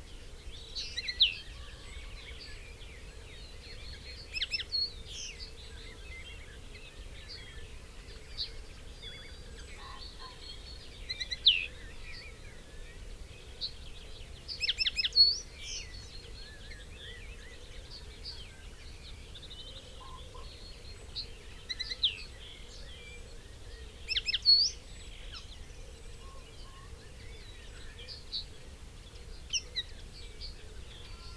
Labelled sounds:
Common Linnet (Linaria cannabina)